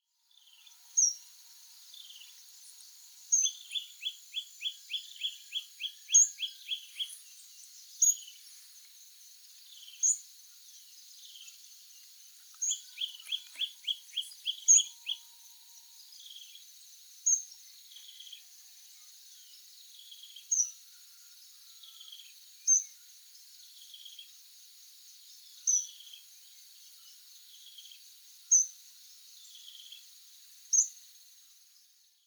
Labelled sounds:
Yellow-browed Warbler (Phylloscopus inornatus)
- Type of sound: call
- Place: Luang Namtha (Ban Pha Poua), Luang Namtha, Laos
- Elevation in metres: 550
- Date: 2022-03-18 08:45
- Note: Poorly seen Phylloscopus with two wing bars, no median crown stripe or pale rump patch; ID based on comparison with other calls, incl. XC500612